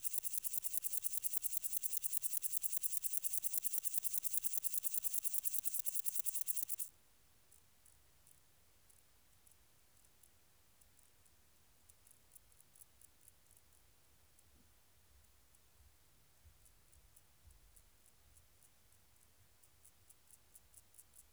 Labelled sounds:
Chorthippus apricarius
- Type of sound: courtship song